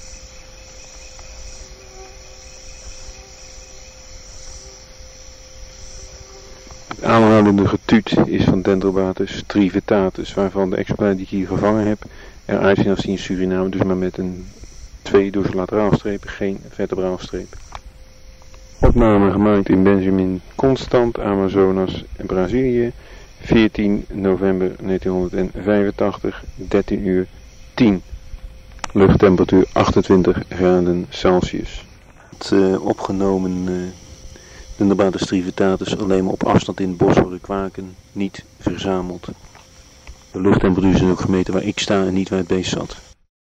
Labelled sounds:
Three-striped Poison Frog (Ameerega trivittata)